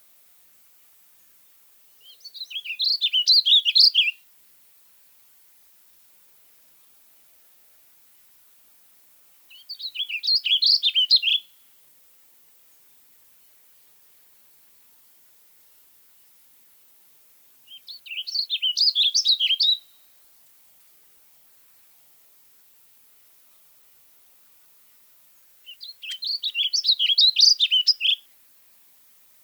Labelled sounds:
Warbling Vireo (Vireo gilvus)